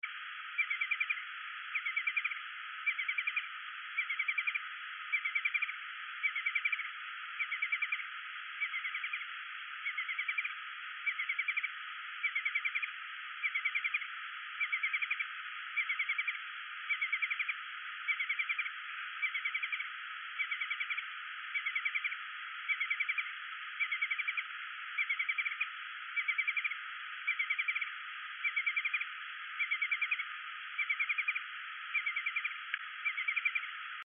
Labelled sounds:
Unicolored Tapaculo (Scytalopus unicolor)
- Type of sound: song
- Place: Cajabamba, Cajamarca, Peru
- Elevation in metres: 3600
- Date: 2017-12-18 09:30